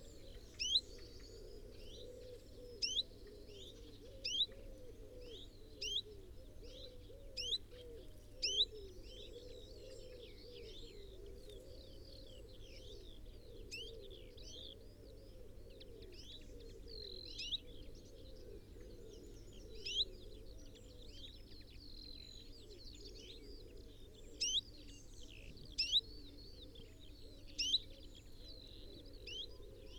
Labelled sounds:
Common Chiffchaff (Phylloscopus collybita)
- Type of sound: call